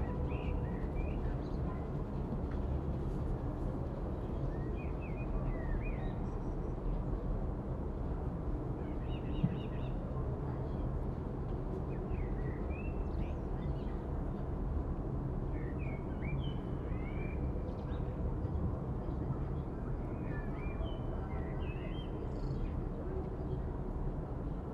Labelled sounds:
Common Blackbird (Turdus merula)
- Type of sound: song
- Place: L'vivs'ka city council (near L'viv), Lviv Oblast, Ukraine
- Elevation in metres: 340
- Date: 2024-02-15 18:00